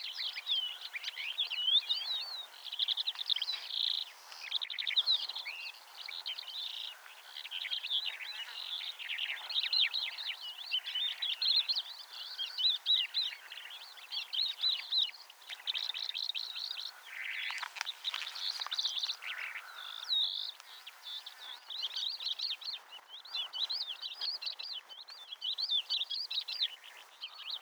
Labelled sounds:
Calandra Lark (Melanocorypha calandra)